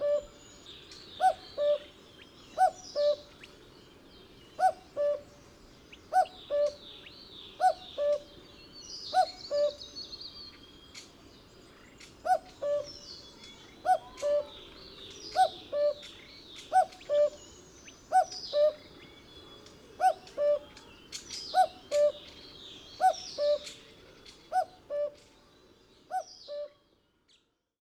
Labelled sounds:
Common Cuckoo (Cuculus canorus)
- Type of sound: song